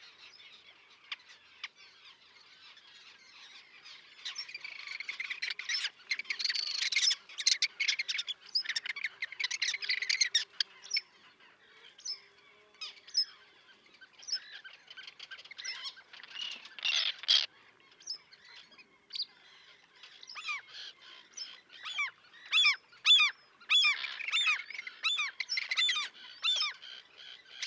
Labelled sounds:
Common Tern (Sterna hirundo)
- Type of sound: alarm call